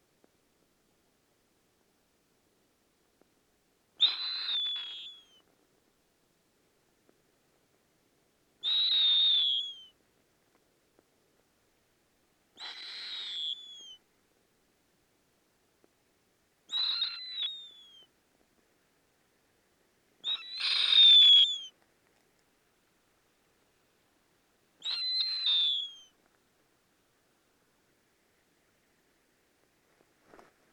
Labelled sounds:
Snowy Owl (Bubo scandiacus)